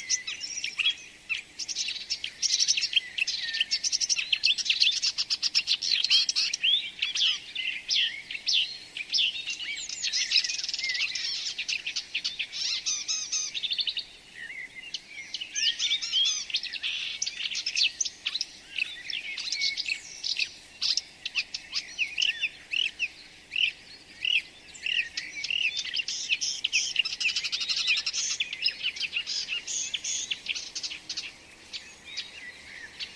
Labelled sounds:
Marsh Warbler (Acrocephalus palustris)